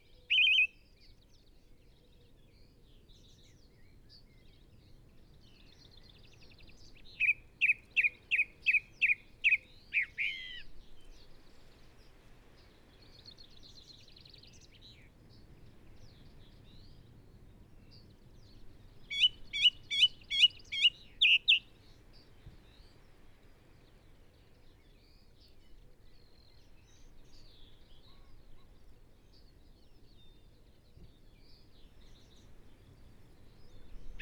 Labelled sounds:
Song Thrush (Turdus philomelos)
- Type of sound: song